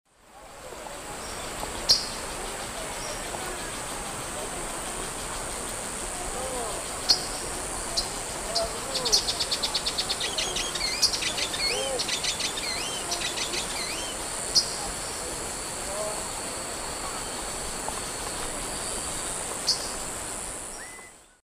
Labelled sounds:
Magpie Tanager (Cissopis leverianus)
- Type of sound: flight call, song
- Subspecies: leverianus
- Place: Pastaza: Kapawi area, left bank Río Pastaza, Ecuador
- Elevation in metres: 250
- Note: Moore et al. 2013: Bird Sounds of Ecuador DVD Songs by 2 perched birds